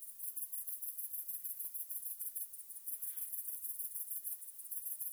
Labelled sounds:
Great Green Bush-cricket (Tettigonia viridissima)
- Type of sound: calling song
- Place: Plasmolen, Riethorsterweg, achter zwemvijver, Netherlands
- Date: 2023-06-26